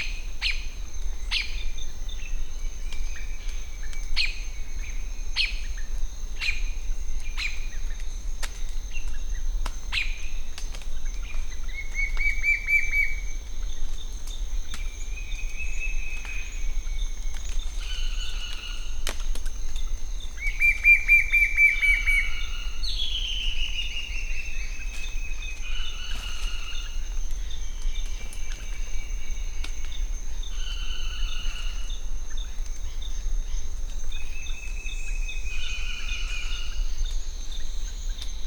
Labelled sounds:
White-shouldered Fire-eye (Pyriglena leucoptera)